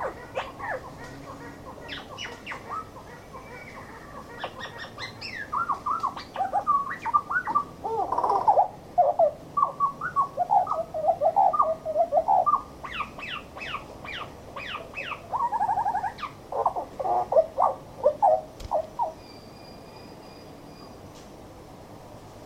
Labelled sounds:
Black Butcherbird (Melloria quoyi)